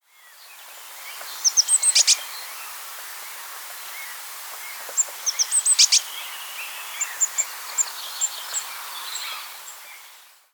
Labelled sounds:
Eurasian Blue Tit (Cyanistes caeruleus)
- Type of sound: call
- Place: Levanger, Nord-Trøndelag, Norway
- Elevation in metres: 60
- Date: 2015-04-18 17:30